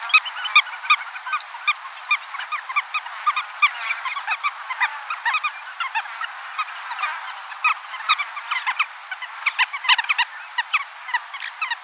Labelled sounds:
Black-tailed Godwit (Limosa limosa)
- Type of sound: call
- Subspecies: melanuroides
- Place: Narin Nuur, Mongolia
- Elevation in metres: 589
- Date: 2010-08-07 10:30
- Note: Calls of a flushed flock of c. 20 birds